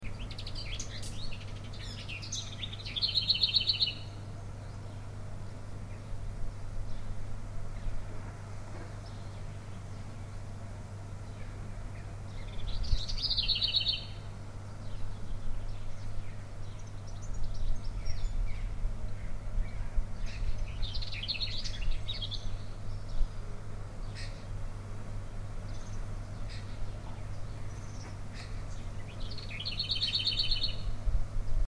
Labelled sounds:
Lesser Whitethroat (Curruca curruca)
- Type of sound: Song
- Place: Biebrza Marshes, Poland
- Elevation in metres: 100